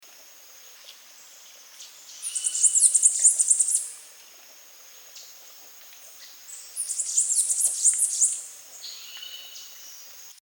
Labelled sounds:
Bananaquit (Coereba flaveola)
- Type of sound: song
- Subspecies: mexicana
- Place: Rincon, Osa, Puntarenas, Costa Rica
- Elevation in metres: 10
- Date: 2015-12-14 08:15
- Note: Same bird as XC411716